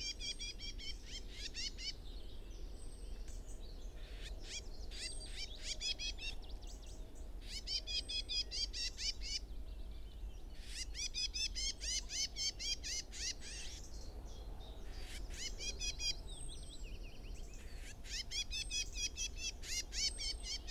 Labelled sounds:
Great Tit (Parus major)
- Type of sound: begging call